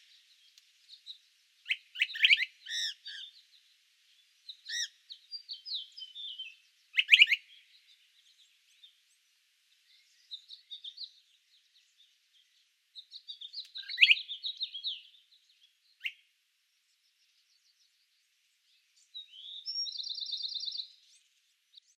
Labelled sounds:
Bewick's Wren (Thryomanes bewickii)
- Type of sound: song